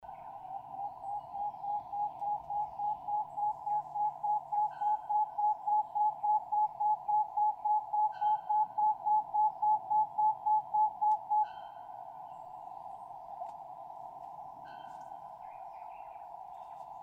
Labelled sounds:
Spotted Bamboowren (Psilorhamphus guttatus)
- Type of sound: song
- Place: Estação Ecológica de Bananal, Bananal, São Paulo, Brazil
- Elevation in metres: 1400
- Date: 2015-01-03 09:33